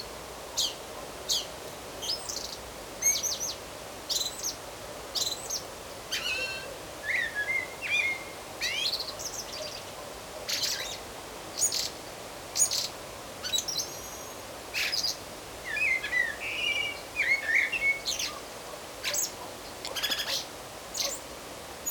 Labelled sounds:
Common Blackbird (Turdus merula)
- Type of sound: subsong